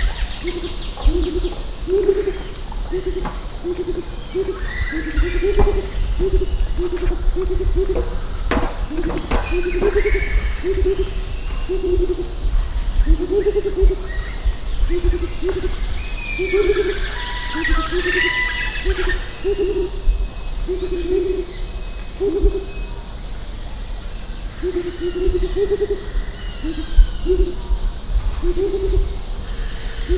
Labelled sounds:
Rufous Motmot (Baryphthengus martii)
- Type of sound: song